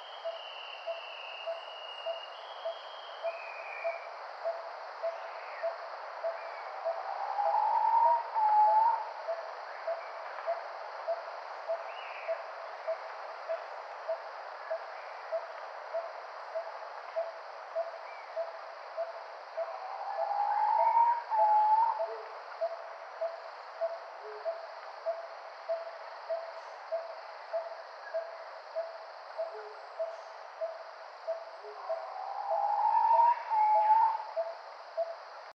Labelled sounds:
Philippine Pitta (Erythropitta erythrogaster)
- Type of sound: song